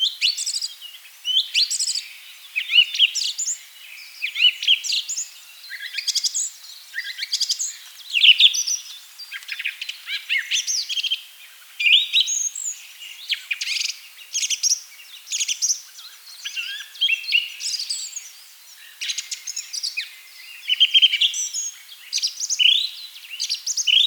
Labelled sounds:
Song Thrush (Turdus philomelos)
- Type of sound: song